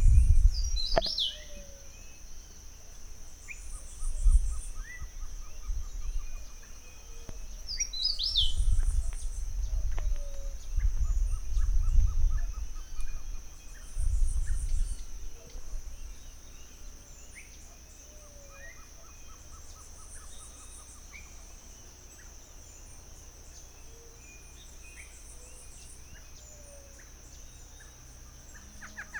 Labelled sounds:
Isthmian Wren (Cantorchilus elutus)